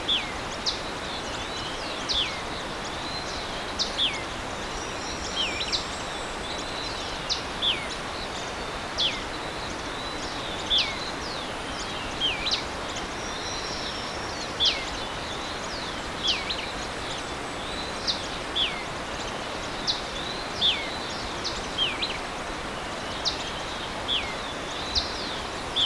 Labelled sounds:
Euler's Flycatcher (Lathrotriccus euleri)
- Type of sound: dawnsong